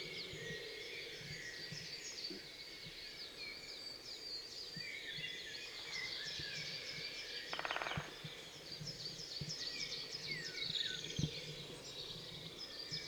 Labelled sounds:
Great Spotted Woodpecker (Dendrocopos major)
- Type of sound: drumming